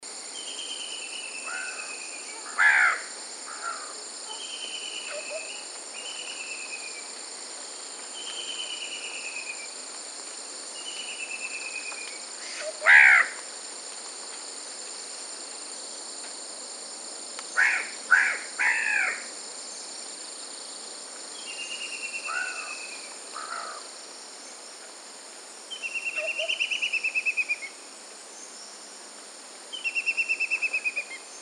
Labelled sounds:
Small Crow (Corvus samarensis)
- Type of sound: call
- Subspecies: samarensis
- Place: Near waterfall trail, Samar National Park, Eastern Visayas, Philippines
- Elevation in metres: 190
- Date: 2020-02-22 08:12
- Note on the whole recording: Calling from c10m distance